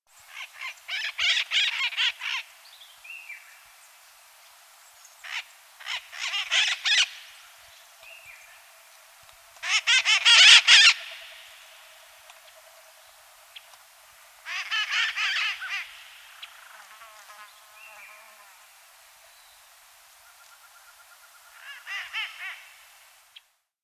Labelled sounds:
Red-masked Parakeet (Psittacara erythrogenys)
- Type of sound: call
- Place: El Limon, Lambayeque, Peru
- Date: 2007-12-25 08:00
- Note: ID certainty 100%. (Archiv. tape 521 side A track 120 seq. A)